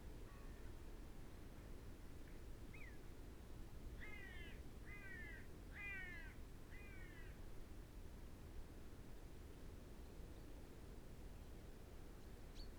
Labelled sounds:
Common Buzzard (Buteo buteo)